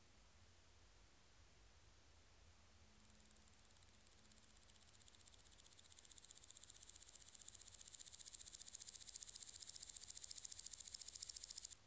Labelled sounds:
Woodland Grasshopper (Omocestus rufipes)